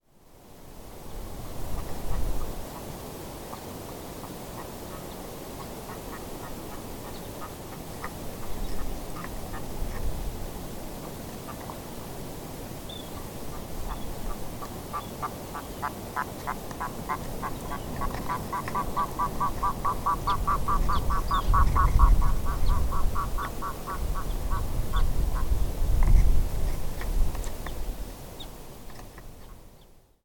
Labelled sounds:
Red-throated Loon (Gavia stellata)
- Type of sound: call, flight call
- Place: Hällögern; Västerbotten, Sweden
- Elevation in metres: 0
- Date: 2021-07-21 03:30
- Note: Passive recording on windy morning with Audiomoth 1.2 and Clippy Mic